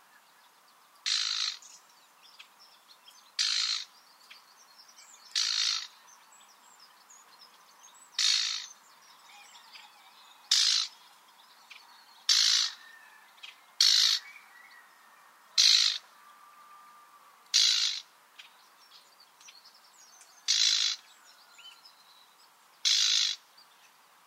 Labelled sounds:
Eurasian Reed Warbler (Acrocephalus scirpaceus)
- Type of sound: call